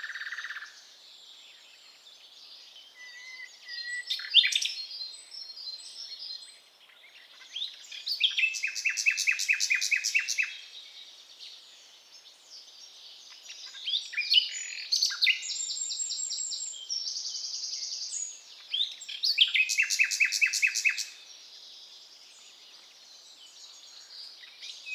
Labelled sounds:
Common Nightingale (Luscinia megarhynchos)
- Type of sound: song